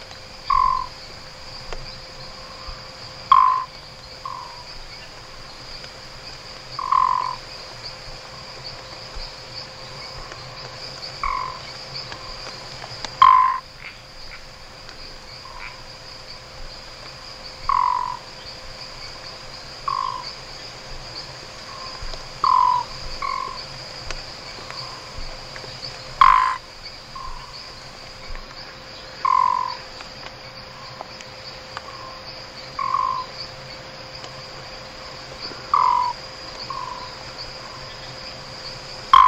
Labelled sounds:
Synapturanus mirandaribeiroi